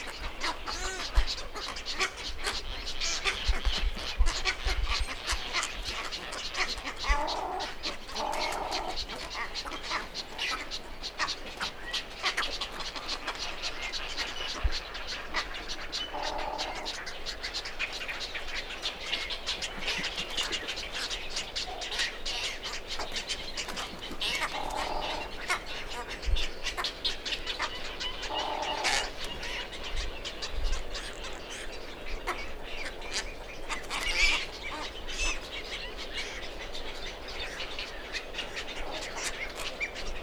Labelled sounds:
Western Cattle Egret (Bubulcus ibis)